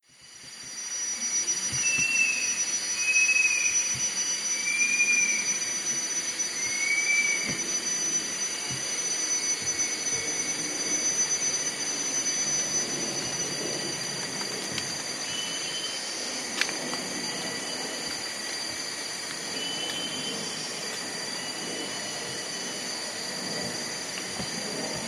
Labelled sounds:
Crested Partridge (Rollulus rouloul)
- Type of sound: song
- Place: Panti Bird Sanctuary, Johor, Malaysia
- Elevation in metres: 30
- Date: 2018-09-30 10:30